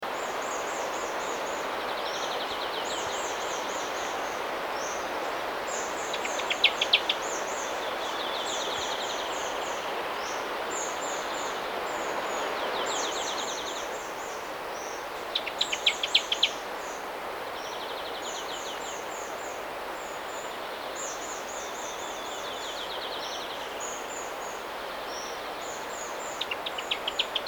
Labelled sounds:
Rand's Warbler (Randia pseudozosterops)
- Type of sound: song
- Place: Ranomafana National Park, Madagascar
- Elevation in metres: 950
- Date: 1993-10-20
- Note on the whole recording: Previously published on AVoCet as AV10334. Certainty: 100%. ID determined by: not specifically indicated; recordist normally sees birds recorded and indicates if any question; matches knowns. GPS: Google Earth. Habitat: degraded area of forest